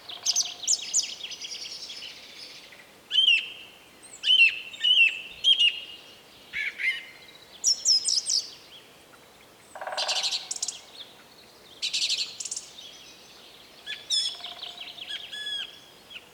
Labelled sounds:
Song Thrush (Turdus philomelos)
- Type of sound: song